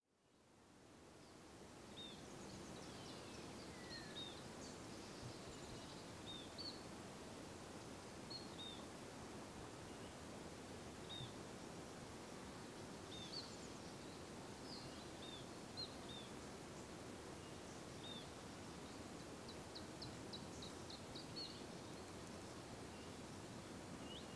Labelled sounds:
Scaly-breasted Munia (Lonchura punctulata)
- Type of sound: call
- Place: Paul do Boquilobo, Golegã, Santarém District, Portugal
- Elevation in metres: 20
- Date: 2021-09-04 09:00